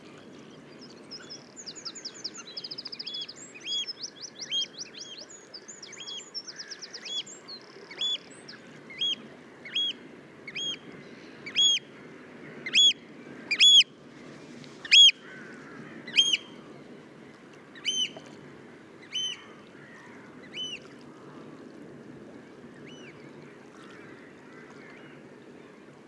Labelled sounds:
Eurasian Oystercatcher (Haematopus ostralegus)
- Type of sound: flight call
- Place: Ireland (near Tacumshane), Wexford, County Wexford, Ireland
- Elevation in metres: 0
- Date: 2021-05-25 13:00